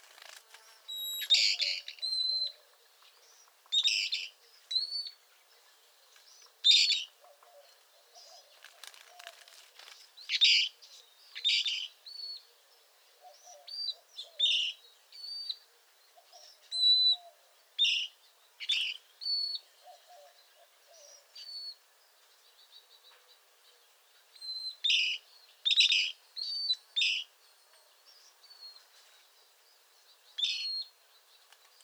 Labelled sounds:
Northern Beardless Tyrannulet (Camptostoma imberbe)